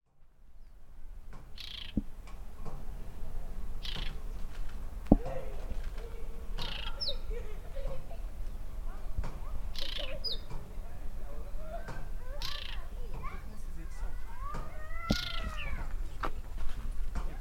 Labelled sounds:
Little Rock Thrush (Monticola rufocinereus)
- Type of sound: call
- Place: Tanomah, Tanomah, Aseer Province, Saudi Arabia
- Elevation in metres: 2300
- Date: 2022-08-18 12:30